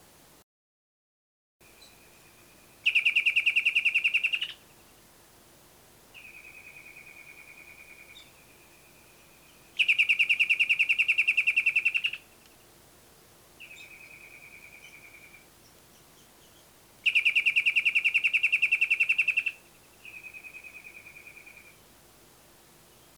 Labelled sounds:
Equatorial Antpitta (Grallaria saturata)
- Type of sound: alarm call